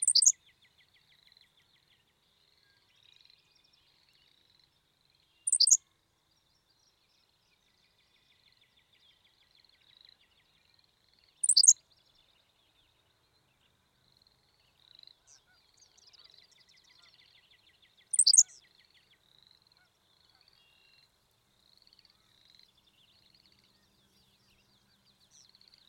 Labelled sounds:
Henslow's Sparrow (Centronyx henslowii)
- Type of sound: song